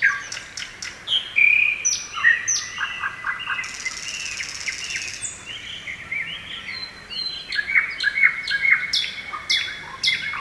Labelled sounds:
Thrush Nightingale (Luscinia luscinia)
- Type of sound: song